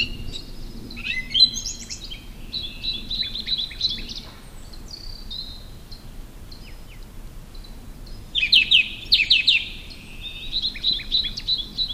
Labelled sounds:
Song Thrush (Turdus philomelos)
- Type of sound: song